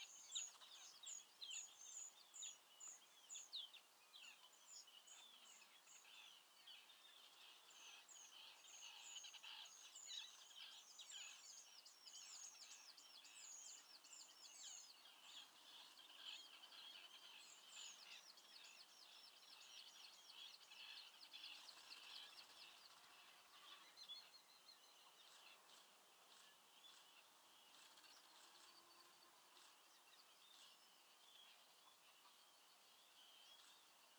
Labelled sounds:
Snow Bunting (Plectrophenax nivalis)